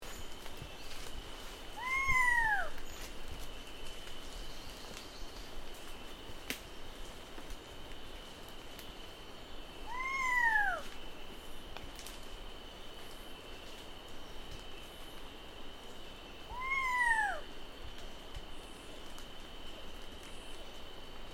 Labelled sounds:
Mottled Owl (Strix virgata)
- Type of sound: song
- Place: Pueblo Rico, Risaralda, Colombia
- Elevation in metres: 2100
- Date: 2018-11-17 01:00